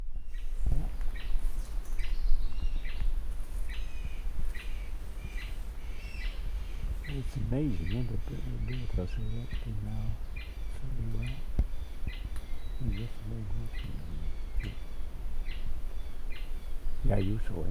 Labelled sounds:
Brasilia Tapaculo (Scytalopus novacapitalis)
- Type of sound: song
- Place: São Roque de Minas, State of Minas Gerais, Brazil
- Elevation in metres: 1300
- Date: 2019-10-24 10:55